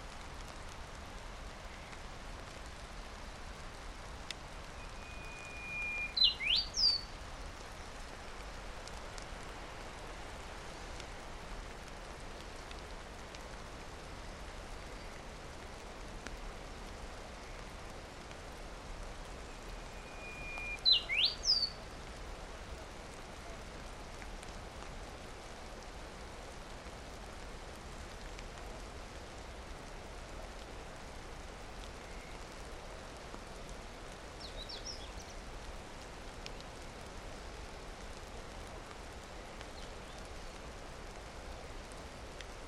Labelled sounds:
Brown-flanked Bush Warbler (Horornis fortipes)
- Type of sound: song